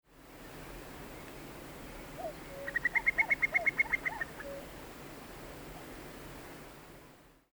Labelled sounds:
Common Cuckoo (Cuculus canorus)
- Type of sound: call, song
- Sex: female, male
- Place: Isle of Skye Quarry, Holmfirth, West Yorkshire, England, United Kingdom
- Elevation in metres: 440
- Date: 2021-05-30 03:58
- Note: Unattended recording. Female bubbling call with male song in background